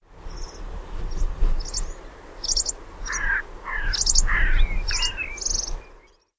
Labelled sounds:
European Serin (Serinus serinus)
- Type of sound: call
- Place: Corte, Corsica, France
- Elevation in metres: 550
- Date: 2011-03-31 07:00